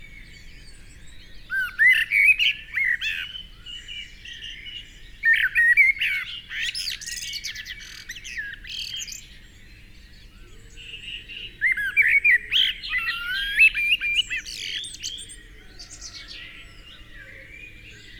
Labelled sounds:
Common Blackbird (Turdus merula)
- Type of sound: song
- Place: Ryedale District (near Helperthorpe), North Yorkshire, England, United Kingdom
- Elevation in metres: 80
- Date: 2012-04-08 05:36